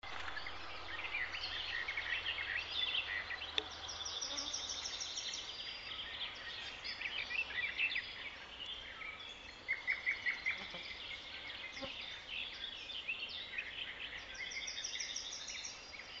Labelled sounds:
Yellowhammer (Emberiza citrinella)
- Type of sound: song
- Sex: male
- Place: Urzhumka, Zvenigovsky District, Mari El Republic, Russian Federation
- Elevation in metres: 60
- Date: 2013-06-01 06:00